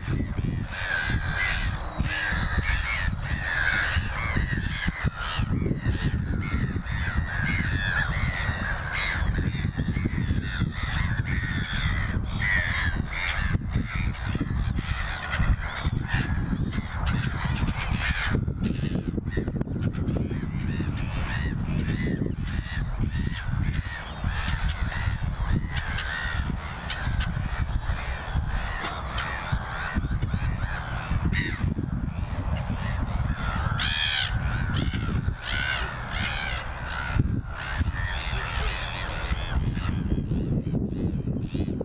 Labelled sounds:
Grey-headed Gull (Chroicocephalus cirrocephalus)
- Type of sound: call